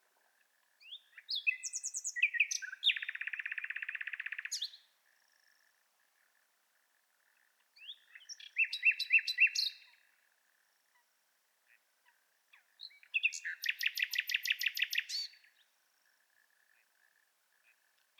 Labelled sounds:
Common Nightingale (Luscinia megarhynchos)
- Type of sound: song